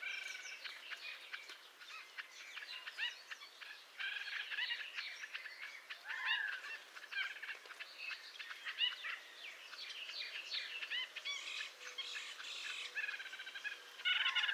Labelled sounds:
White-breasted Nuthatch (Sitta carolinensis)